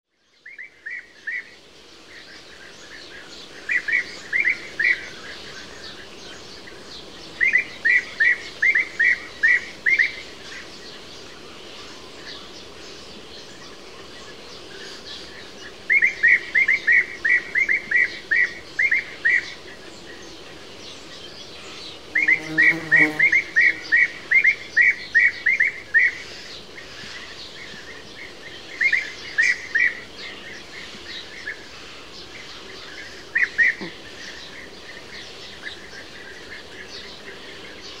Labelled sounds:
European Bee-eater (Merops apiaster)
- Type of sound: call
- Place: Albertirsa, Ceglédi, Pest County, Hungary
- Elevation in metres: 150
- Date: 2015-05-21 09:00
- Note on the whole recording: Calls of birds at a breeding colony sitting in loose groups in treetops. Recording Equipment: Telinga Pro 7 Dat Mic, sound devices 702